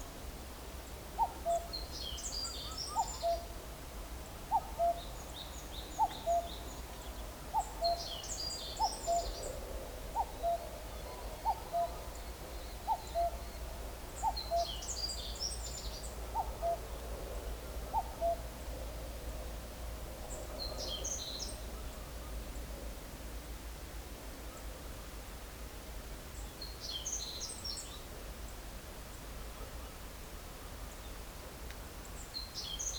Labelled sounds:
Black-faced Bunting (Emberiza spodocephala)
- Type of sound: song